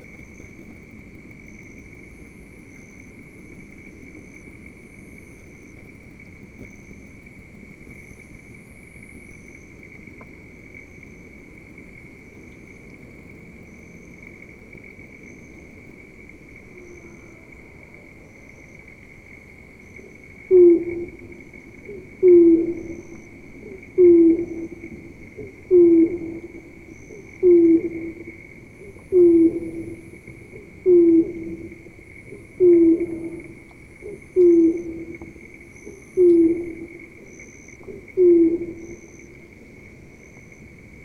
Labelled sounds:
Japanese Night Heron (Gorsachius goisagi)
- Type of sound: song